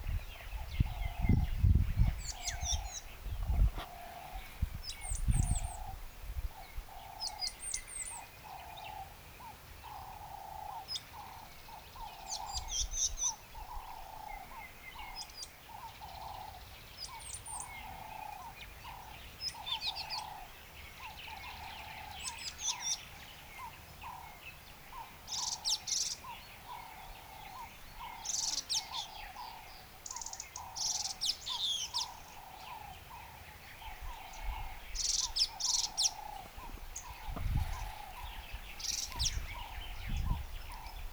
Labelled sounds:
Fiscal Flycatcher (Melaenornis silens)
- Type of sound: call